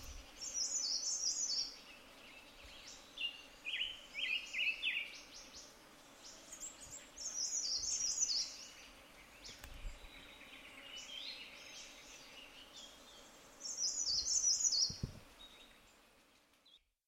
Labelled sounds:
Davison's Leaf Warbler (Phylloscopus intensior)
- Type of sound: song